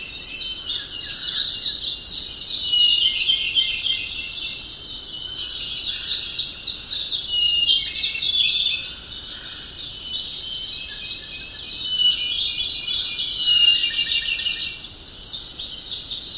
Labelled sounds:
Ryukyu Robin (Larvivora komadori)